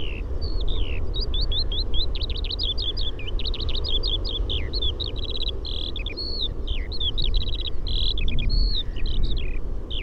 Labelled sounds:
Eurasian Skylark (Alauda arvensis)
- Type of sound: song